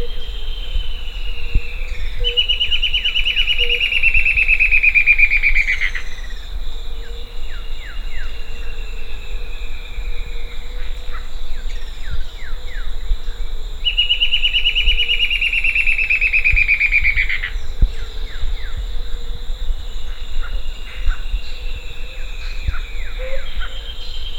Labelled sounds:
White-browed Antbird (Myrmoborus leucophrys)
- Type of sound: song